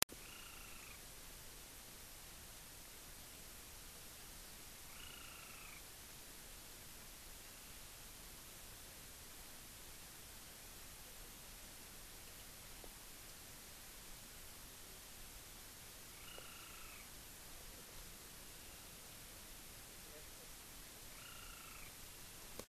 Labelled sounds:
Pale-bellied Tapaculo (Scytalopus griseicollis)
- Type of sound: Scold
- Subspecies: gilesi
- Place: Filo Pamplona, Serrania de los Yariguies, Galan, Santander, 06º38’N, Colombia
- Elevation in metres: 3200